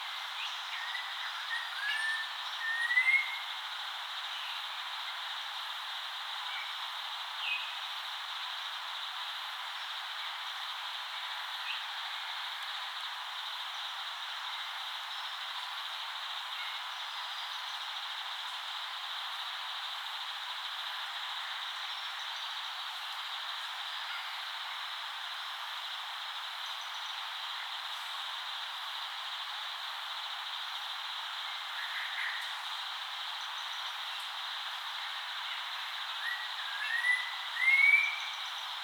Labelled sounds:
Tanzanian Illadopsis (Illadopsis distans)
- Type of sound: song